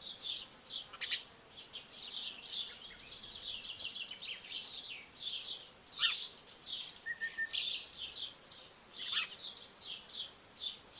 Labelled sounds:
House Sparrow (Passer domesticus)